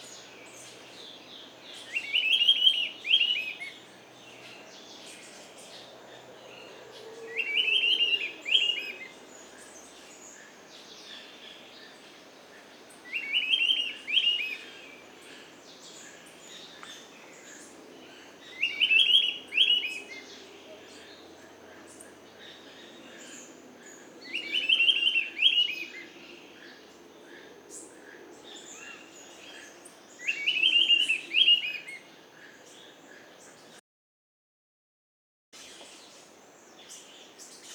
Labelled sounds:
Bright-rumped Attila (Attila spadiceus)
- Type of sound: song